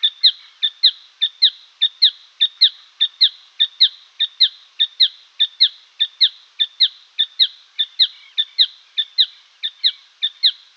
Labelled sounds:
Magellanic Tapaculo (Scytalopus magellanicus)
- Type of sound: song